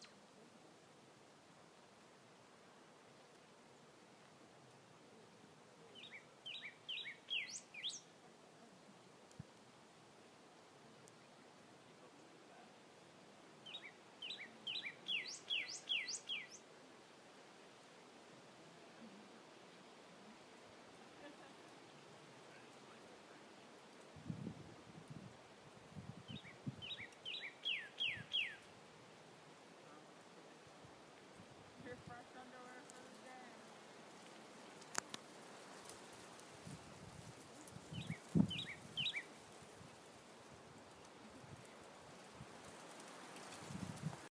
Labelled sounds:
Northern Cardinal (Cardinalis cardinalis)
- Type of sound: song